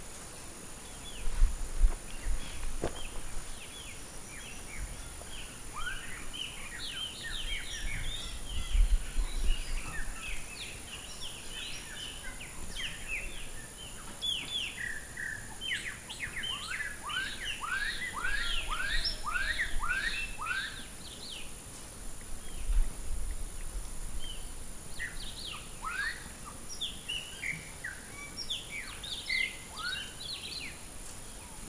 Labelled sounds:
Chopi Blackbird (Gnorimopsar chopi)
- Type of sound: song
- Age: adult
- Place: Estreito, Maranhão Fazenda Monte pio, Brazil
- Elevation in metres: 240
- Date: 2023-07-08 14:04
- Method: in the hand